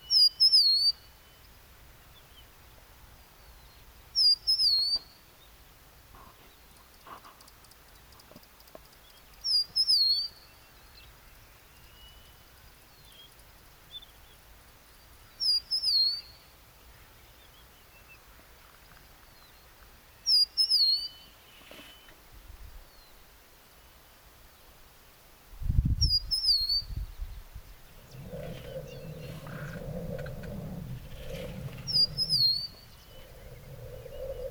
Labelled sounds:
Rufous-naped Lark (Mirafra africana)
- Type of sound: song